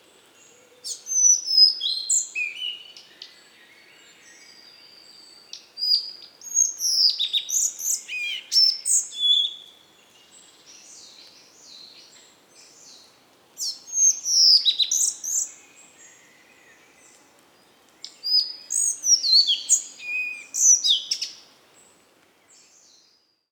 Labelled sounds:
Collared Flycatcher (Ficedula albicollis)
- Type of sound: song